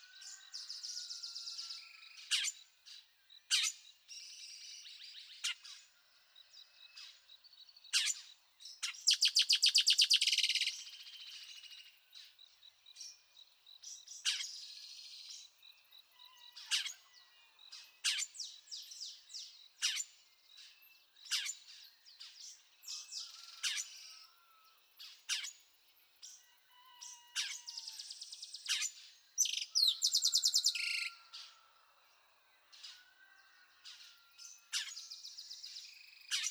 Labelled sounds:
White-throated Towhee (Melozone albicollis)
- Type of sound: dawn song